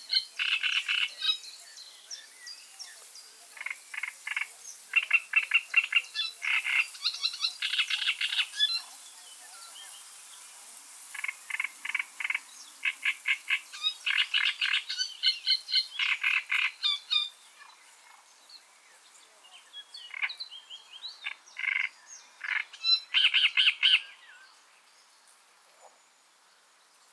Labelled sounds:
Great Reed Warbler (Acrocephalus arundinaceus)
- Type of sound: song